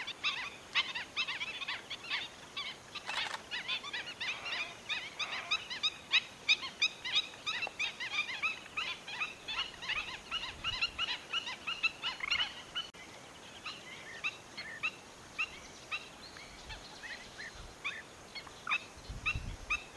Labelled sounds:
Black-winged Stilt (Himantopus himantopus)
- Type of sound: call